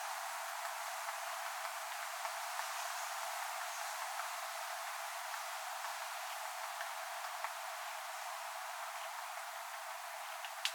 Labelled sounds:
White-backed Woodpecker (Dendrocopos leucotos)
- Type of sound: begging call